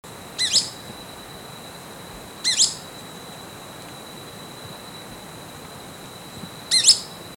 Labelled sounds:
Golden-crowned Flycatcher (Myiodynastes chrysocephalus)
- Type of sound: call
- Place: La Paz: Sacramento, La Paz - Coroico road, Bolivia
- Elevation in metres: 1800
- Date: 1984-01-15
- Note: Ref: NK 1983-84 XVIIB 126-128